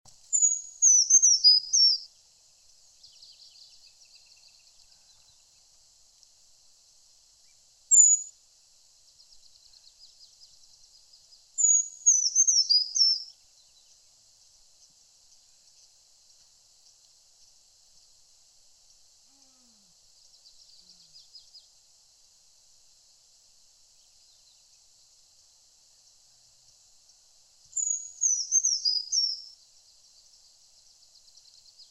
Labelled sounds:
Brown Creeper (Certhia americana)
- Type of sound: song
- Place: Area Natural Protegida La Montañona, Chalatenango, El Salvador
- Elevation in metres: 1400
- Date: 2014-01-30 07:30
- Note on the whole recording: Amplified recording, indentified by Oliver Komar